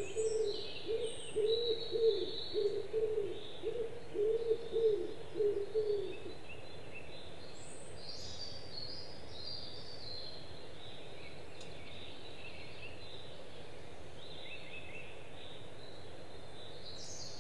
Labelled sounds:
Common Wood Pigeon (Columba palumbus)
- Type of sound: song